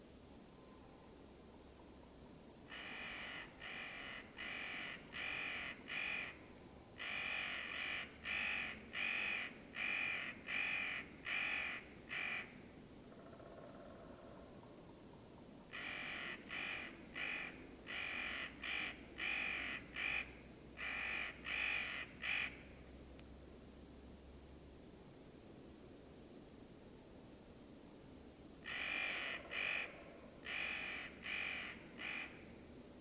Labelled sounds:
Spotted Nutcracker (Nucifraga caryocatactes)
- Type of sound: call
- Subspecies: caryocatactes
- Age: adult
- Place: Elkšņi, Elkšņu pagasts, Viesīte Municipality, Latvia
- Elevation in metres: 100
- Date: 2021-03-06 09:13